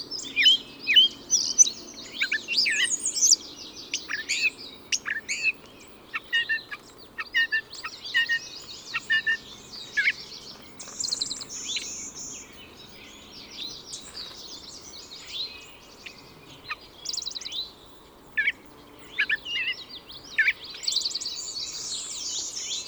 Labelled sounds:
Grey Catbird (Dumetella carolinensis)
- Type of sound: song